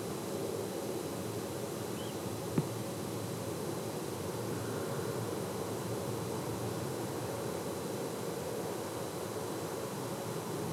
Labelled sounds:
Tawny Owl (Strix aluco)
- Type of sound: call